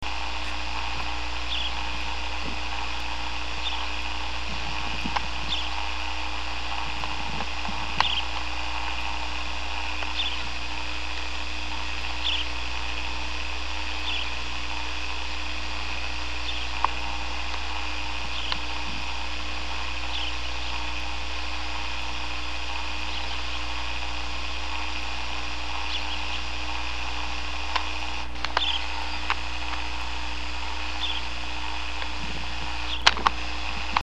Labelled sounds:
Boat-billed Flycatcher (Megarynchus pitangua)
- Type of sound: Song
- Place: Praia do Gamela, Sirinhaém, Pernambuco, Brazil
- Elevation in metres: 0
- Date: 2006-05-21 11:06